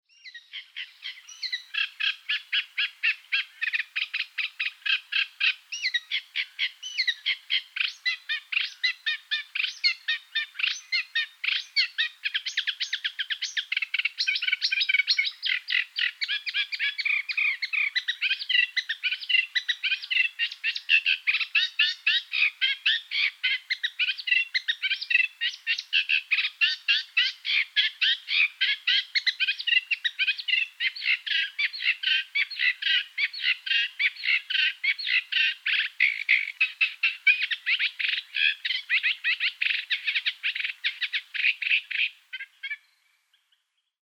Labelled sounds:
Eurasian Reed Warbler (Acrocephalus scirpaceus)
- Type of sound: song
- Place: Puska, Adazu poligons, Latvia
- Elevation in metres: 10
- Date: 2008-06-14 00:00